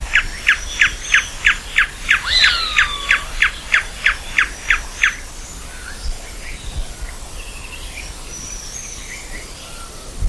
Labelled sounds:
Southern White-fringed Antwren (Formicivora grisea)
- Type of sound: song
- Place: Morro Vermelho, Nísia Floresta, Rio Grande do Norte, Brazil
- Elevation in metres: 70
- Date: 2004-11-17 06:00